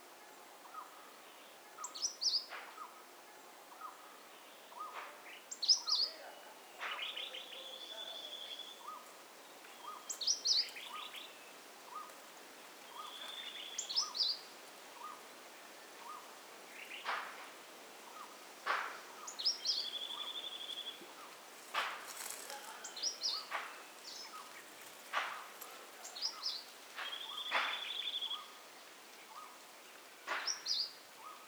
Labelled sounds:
Blyth's Leaf Warbler (Phylloscopus reguloides)
- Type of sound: call
- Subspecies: assamensis
- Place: Kanpetlet-Mindat Rd, Myanmar
- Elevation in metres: 2400
- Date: 2020-03-06 09:35
- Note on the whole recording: The same bird in XC845357